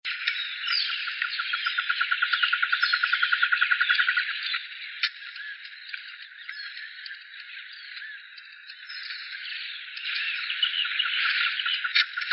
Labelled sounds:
Black-headed Trogon (Trogon melanocephalus)
- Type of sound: song
- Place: Camino a Playas de Rubén Castro; Bahía Jiquilisco- Salinas de Sisiguayo. Usulutan, El Salvador
- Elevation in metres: 10
- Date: 2014-01-12 09:21